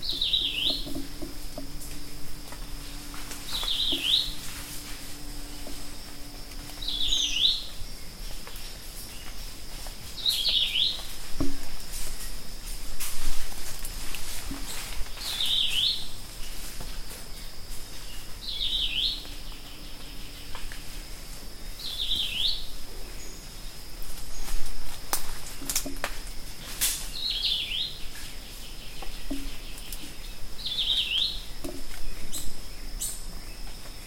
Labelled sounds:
Rufous-naped Greenlet (Pachysylvia semibrunnea)
- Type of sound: song